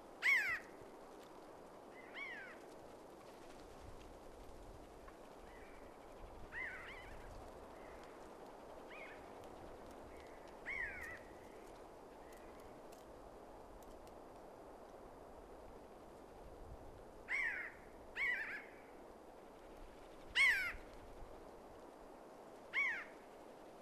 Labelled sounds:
Pinyon Jay (Gymnorhinus cyanocephalus)
- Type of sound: call